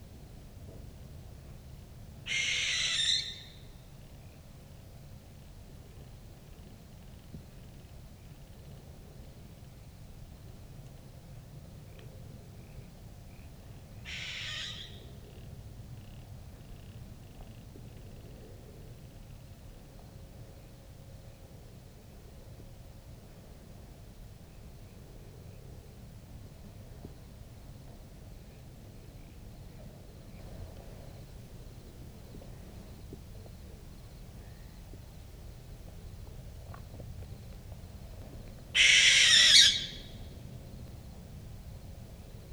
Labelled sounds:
Western Barn Owl (Tyto alba)
- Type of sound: flight call